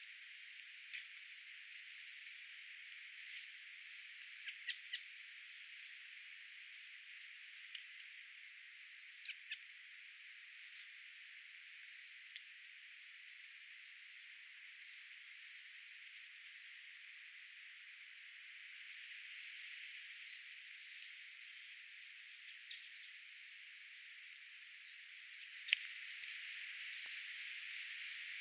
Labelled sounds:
Mountain Wren (Troglodytes solstitialis)
- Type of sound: call